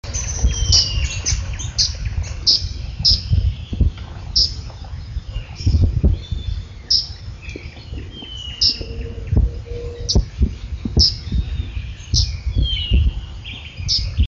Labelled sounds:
Tumbes Hummingbird (Thaumasius baeri)
- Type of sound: flight call
- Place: Quebrada Frejolillo - Piura, Peru
- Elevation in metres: 600
- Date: 2007-01-12 9:00
- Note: while sucking nectar